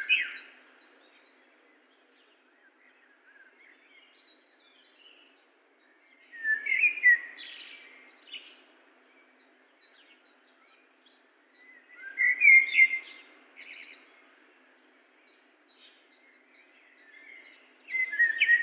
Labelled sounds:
Common Blackbird (Turdus merula)
- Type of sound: song